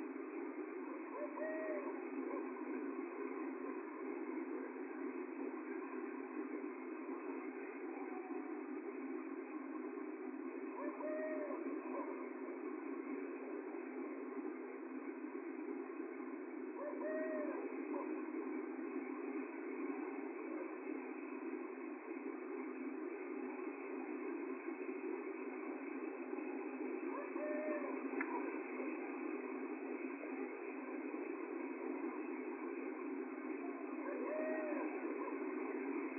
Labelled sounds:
Eurasian Collared Dove (Streptopelia decaocto)